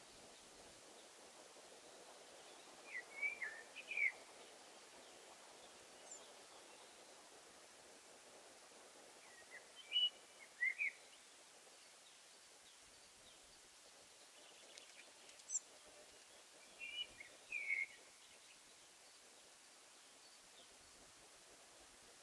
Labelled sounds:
Semicollared Flycatcher (Ficedula semitorquata)